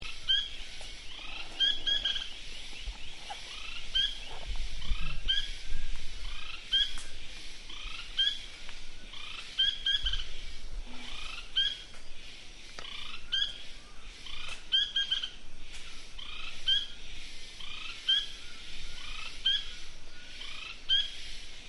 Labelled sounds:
Chestnut-throated Spinetail (Synallaxis cherriei)
- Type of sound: song
- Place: Cristalino Jungle Lodge, MT, Brazil
- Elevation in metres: 260
- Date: 2011-09-18 07:24
- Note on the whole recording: Individual working through understory and lower part of mid-level canopy in terra firme forest. Singing bout went for at least 15 minutes. Signal improves toward later part of recording